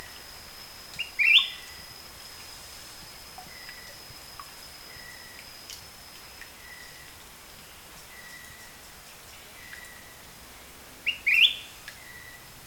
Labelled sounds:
Black-crested Bulbul (Rubigula flaviventris)
- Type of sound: call
- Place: eBird hotspot Wat Tham Prathun (Tham Prathun Temple), Chonburi, Thailand
- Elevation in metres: 170
- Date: 2023-06-15 12:30
- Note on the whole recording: Recorded with my ZOOM H5 Handy Recorder and High Pass Filter applied with Audacity. Sitting at the bird hide at Wat Tham Prathun (วัดถ้ำประทุน)